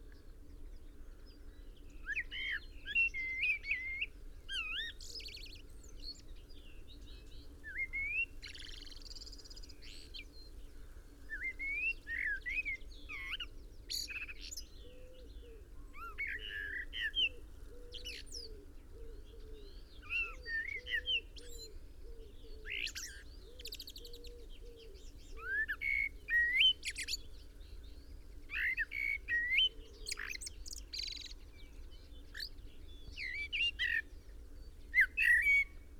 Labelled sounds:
Common Blackbird (Turdus merula)
- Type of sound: song